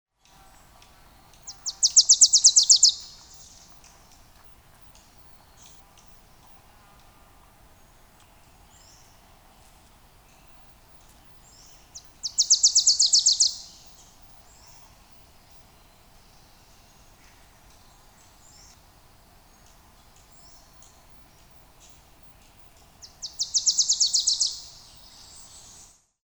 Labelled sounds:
Wilson's Warbler (Cardellina pusilla)
- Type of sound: Song
- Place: Cougar Mountain, King Co., WA, United States
- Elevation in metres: 411
- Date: 2009-05-17 9:05